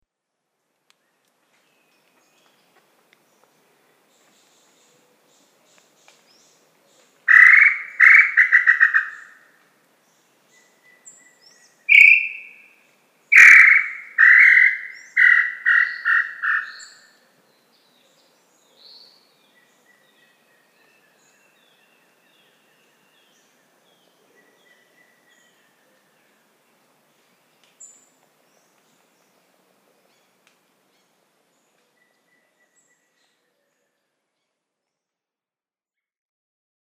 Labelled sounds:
Tataupa Tinamou (Crypturellus tataupa)
- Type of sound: song
- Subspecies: tataupa
- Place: Parque Natural Augusto Rushi, São José dos Campos, SP, Brazil
- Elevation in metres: 750
- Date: 2013-05-26 08:30